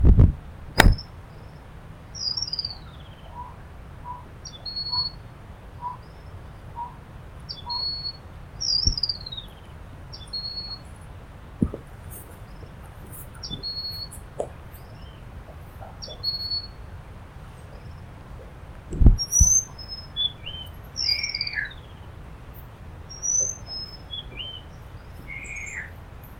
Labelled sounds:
Mountain Wagtail (Motacilla clara)
- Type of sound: song
- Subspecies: torrentium
- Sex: male
- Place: Castle Lodge Entrance Mount Kenya, Kenya
- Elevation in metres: 2055
- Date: 2023-04-03 07:30